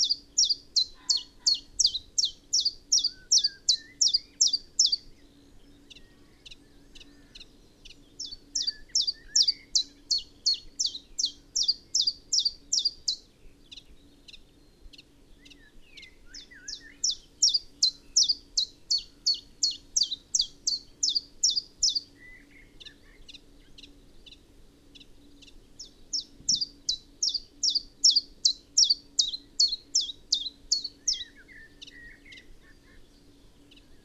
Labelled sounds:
Common Chiffchaff (Phylloscopus collybita)
- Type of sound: song